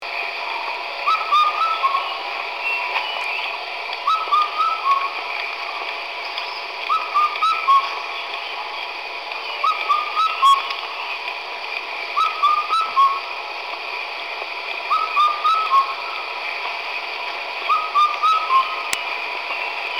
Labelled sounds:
Indian Cuckoo (Cuculus micropterus)
- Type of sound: song
- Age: adult
- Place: Mohnyin (near Nyaungbin), Mohnyin, Kachin, Myanmar
- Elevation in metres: 170
- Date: 2003-12-15 10:30